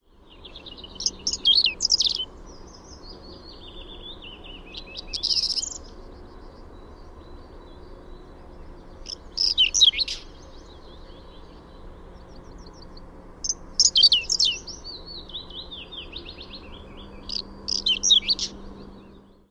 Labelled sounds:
Whinchat (Saxicola rubetra)
- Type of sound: song
- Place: Jönköping, Jönköpings län, Sweden
- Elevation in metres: 150
- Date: 2014-05-12 09:00